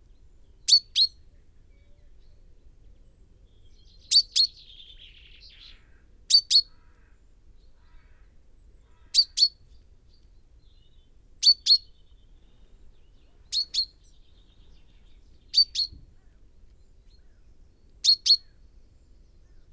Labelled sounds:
Common Chaffinch (Fringilla coelebs)
- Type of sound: call